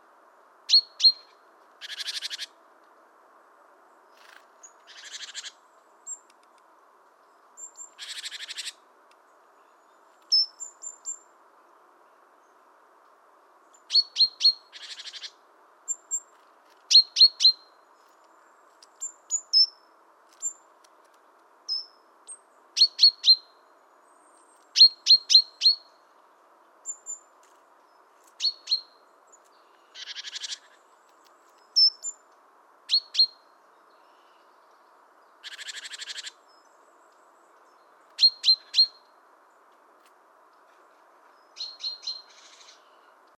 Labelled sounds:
Great Tit (Parus major)
- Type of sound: call